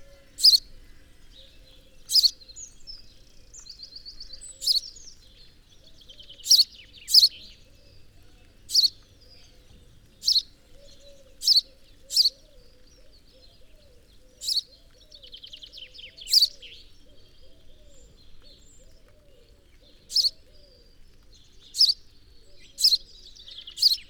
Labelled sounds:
Eurasian Tree Sparrow (Passer montanus)
- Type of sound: call